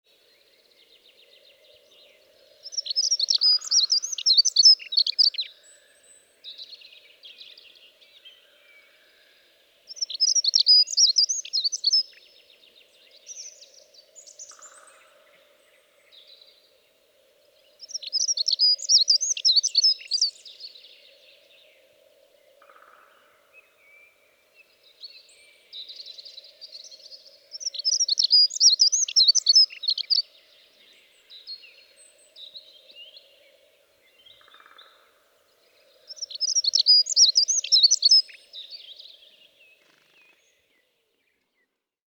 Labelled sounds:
Dunnock (Prunella modularis)
- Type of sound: song
- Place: Tivedens National Park, Västergötland, Sweden
- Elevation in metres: 170
- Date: 2014-04-19 07:26